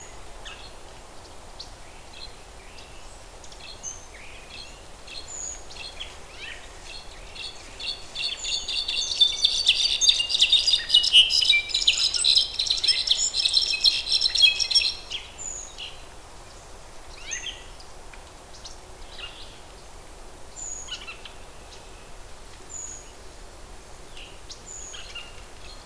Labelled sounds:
Brown-backed Solitaire (Myadestes occidentalis)
- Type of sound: song
- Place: Floripondio road, Volcan de Nieve, Jalisco, Mexico
- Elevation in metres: 2400
- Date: 2002-03-25 08:00
- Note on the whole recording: ID certainty 100%. (Archiv. tape 141 side A track 35 seq. A)